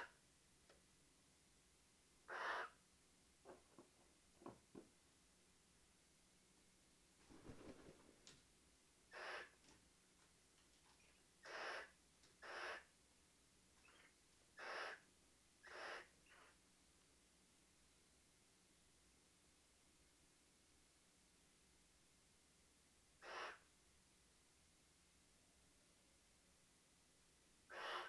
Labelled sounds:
Western Barn Owl (Tyto alba)